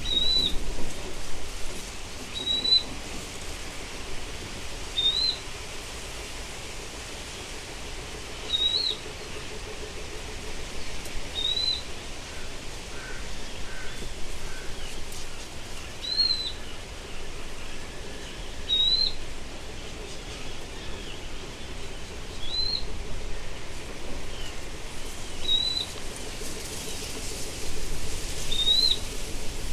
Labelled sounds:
Water Rail (Rallus aquaticus)
- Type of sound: call